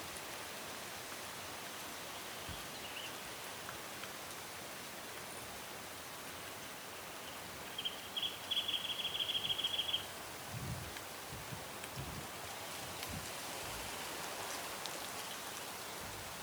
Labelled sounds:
Wrentit (Chamaea fasciata)
- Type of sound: song